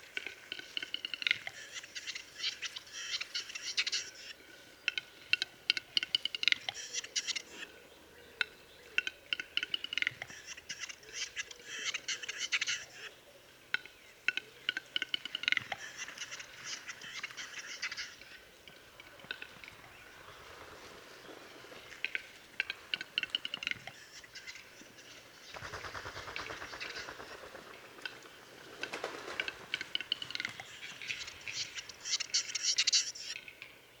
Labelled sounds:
Western Capercaillie (Tetrao urogallus)
- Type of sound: song